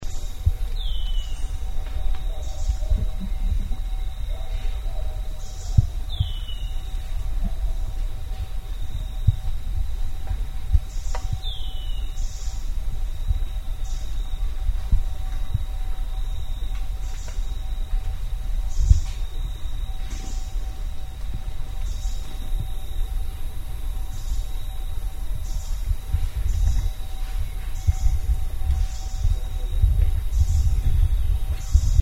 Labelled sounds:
Golden-faced Tyrannulet (Zimmerius chrysops)
- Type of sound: song
- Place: San Bernardo (Cundinamarca), Colombia
- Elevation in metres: 2500
- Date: 2008-08-03 09:00